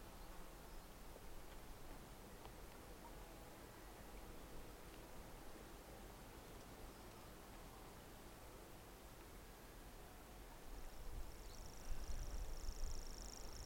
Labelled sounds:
Common Grasshopper Warbler (Locustella naevia)
- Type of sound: song